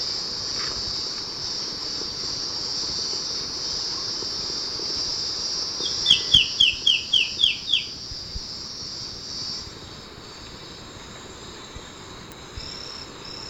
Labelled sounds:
Stub-tailed Antbird (Sipia berlepschi)
- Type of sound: song